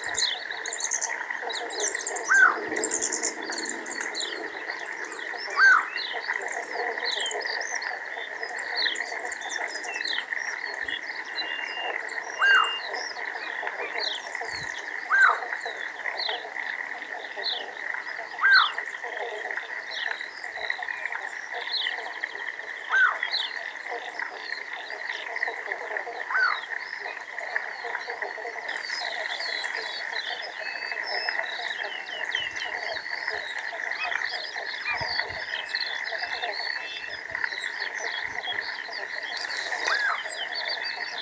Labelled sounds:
Australian Crake (Porzana fluminea)